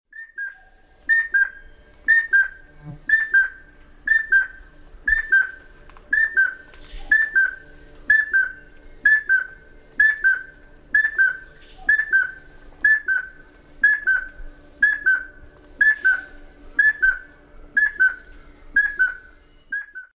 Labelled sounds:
Chestnut-headed Crake (Rufirallus castaneiceps)
- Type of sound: song
- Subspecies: coccineipes
- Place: Sucumbíos: 'Sacha Lodge', n bank Río Napo, Ecuador
- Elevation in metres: 220